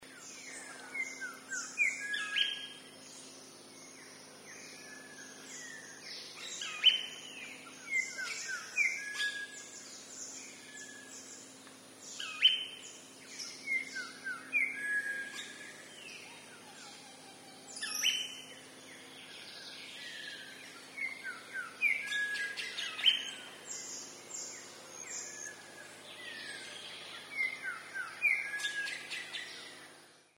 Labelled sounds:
Brownish Elaenia (Elaenia pelzelni)
- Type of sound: call
- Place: Ilha Marchantaria, south of Manaus, Brazil
- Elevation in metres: 20
- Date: 2001-06-30 10:10
- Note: Downstream end of island. Flooded grass, bushes and cecropias